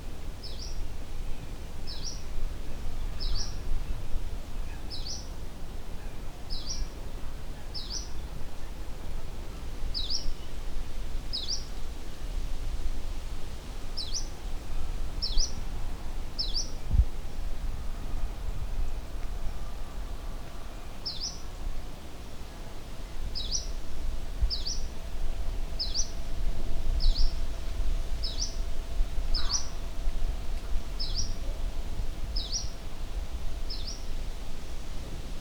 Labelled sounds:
Hume's Leaf Warbler (Phylloscopus humei)
- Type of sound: call